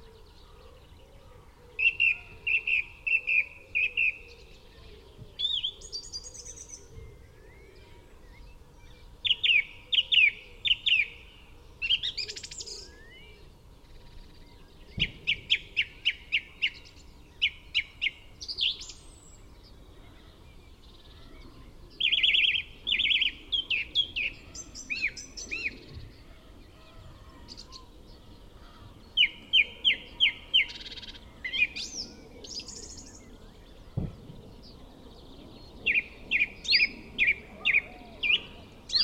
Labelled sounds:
Song Thrush (Turdus philomelos)
- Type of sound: song